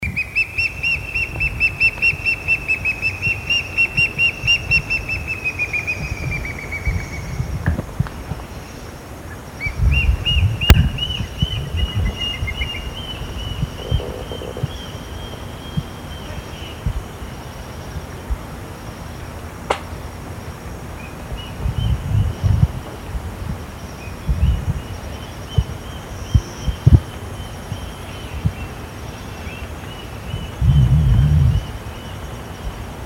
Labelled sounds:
Solitary Eagle (Buteogallus solitarius)
- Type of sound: flight call
- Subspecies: solitarius
- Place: El Oro: Reserva Buenaventura 9 km WNW Piñas, Ecuador
- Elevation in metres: 900
- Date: 2001-05-20 11:00